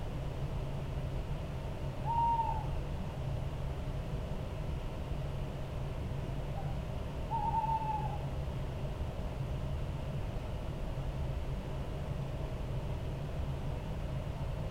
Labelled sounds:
Tawny Owl (Strix aluco)
- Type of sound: call